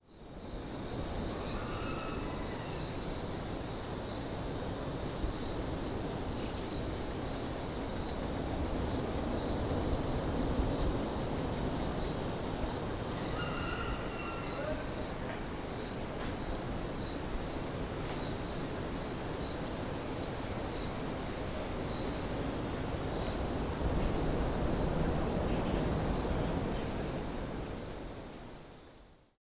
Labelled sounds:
Charming Hummingbird (Polyerata decora)
- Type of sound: song
- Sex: male
- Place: Road to Playa Caletas, Bahía Drake, Puntarenas, Costa Rica
- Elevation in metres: 130
- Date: 2023-07-06 15:24
- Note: Same individual as XC864632